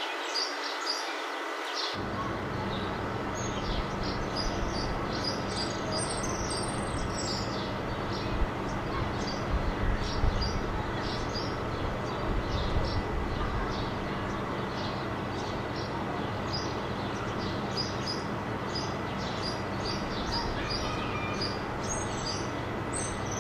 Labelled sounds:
Little Swift (Apus affinis)
- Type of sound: flight call